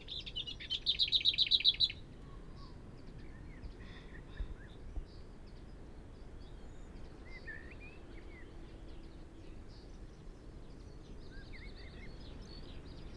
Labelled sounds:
Lesser Whitethroat (Curruca curruca)
- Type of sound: song